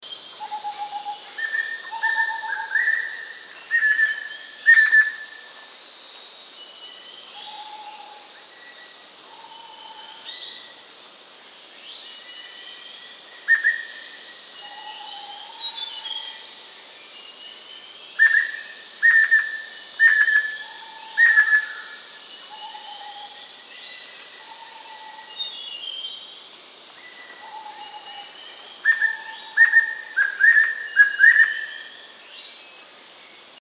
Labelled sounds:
Lesser Necklaced Laughingthrush (Garrulax monileger)
- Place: Tingtibi, Bhutan
- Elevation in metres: 850
- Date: 2023-04-30 11:15
- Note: Some editing to reduce 'sound bombing' of wbsb and to remove noise